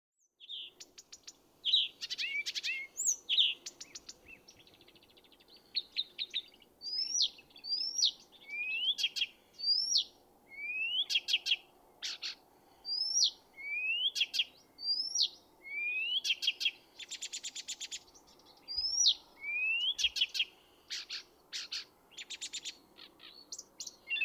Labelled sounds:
Blyth's Reed Warbler (Acrocephalus dumetorum)
- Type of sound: song
- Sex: male
- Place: Fet, Akershus, Norway
- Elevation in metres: 150
- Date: 2014-06-25 01:15